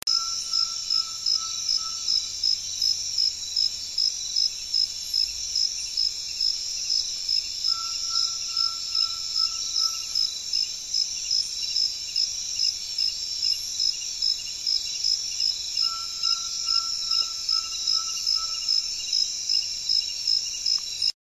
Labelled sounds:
Central American Pygmy Owl (Glaucidium griseiceps)
- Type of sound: song
- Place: Cerro de la Paz, nr. Serrania de los Yariguies, mun. Zapatoca Santande, Colombia
- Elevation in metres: 1000